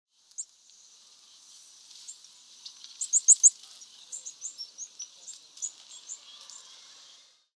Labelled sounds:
African Citril (Crithagra citrinelloides)